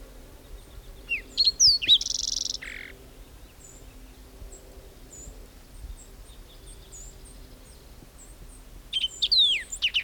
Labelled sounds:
Green-tailed Towhee (Pipilo chlorurus)
- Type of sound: song
- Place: Lewis & Clark Caverns State Park, MT, United States
- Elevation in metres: 1600
- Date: 2014-07-09 07:30